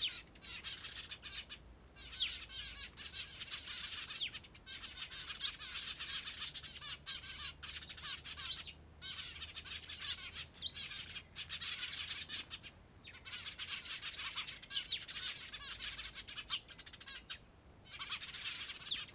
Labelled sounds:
Eurasian Tree Sparrow (Passer montanus)